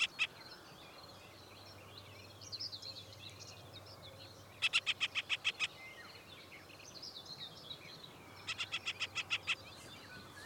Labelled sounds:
Hen Harrier (Circus cyaneus)